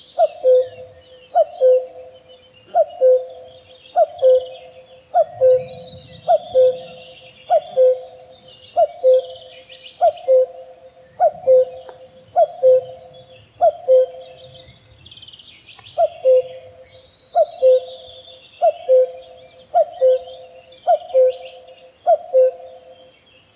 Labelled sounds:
Common Cuckoo (Cuculus canorus)
- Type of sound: song
- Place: Kalmthout, Antwerpen, Vlaanderen, Belgium
- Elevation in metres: 20
- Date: 2020-05-12 00:00